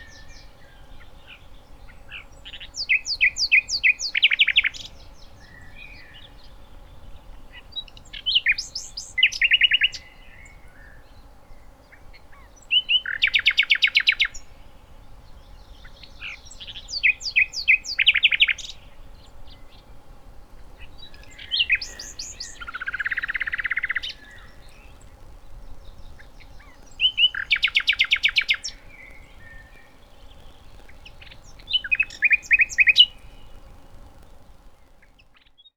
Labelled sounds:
Common Nightingale (Luscinia megarhynchos)
- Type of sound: song